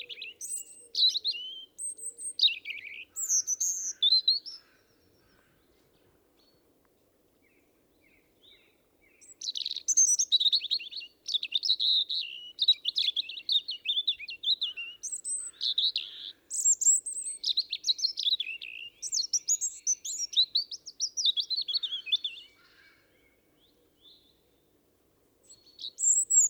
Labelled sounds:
European Robin (Erithacus rubecula)
- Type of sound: song